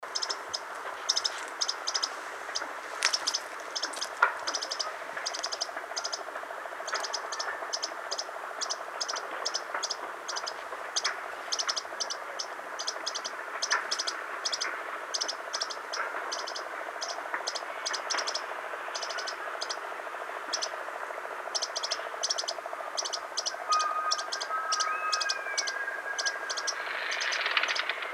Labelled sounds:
Rufous-breasted Accentor (Prunella strophiata)
- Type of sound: alarm call, call
- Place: Royal Botanical Garden, Thimphu, Bhutan
- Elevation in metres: 2400
- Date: 2019-11-03 09:35
- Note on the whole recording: Unseen but presumably small bird very low in vegetation making nervous calls. Forest dominated by rhododendron and bird at edge of a recently cleared field within the forest. ID suggested by Marc Anderson throuygh the forum after my initial posting as mystery ... with thanks accepted